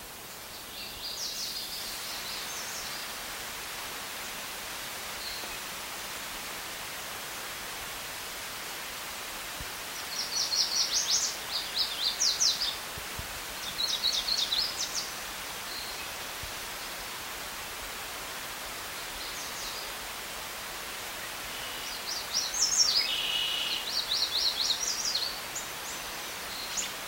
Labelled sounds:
American Yellow Warbler (Setophaga aestiva)
- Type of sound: song